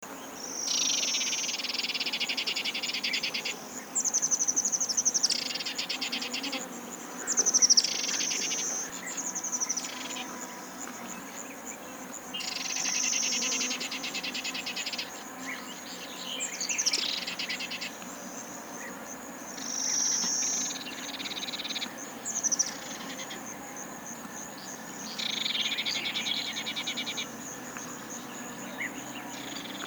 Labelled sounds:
Sombre Tit (Poecile lugubris)
- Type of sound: alarm call
- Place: Akçakent, Nizip, Gaziantep, Turkey
- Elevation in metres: 500
- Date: 2000-05-06